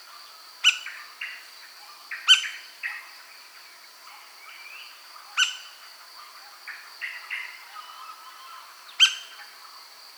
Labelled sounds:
Laced Woodpecker (Picus vittatus)
- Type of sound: call